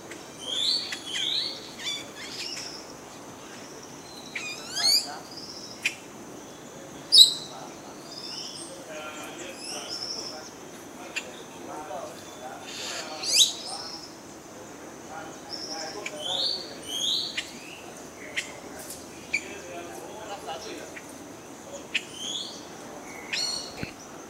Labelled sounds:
Great-tailed Grackle (Quiscalus mexicanus)